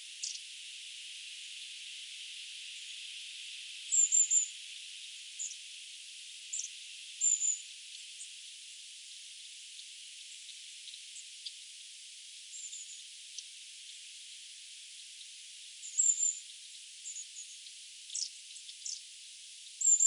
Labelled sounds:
Long-tailed Tit (Aegithalos caudatus)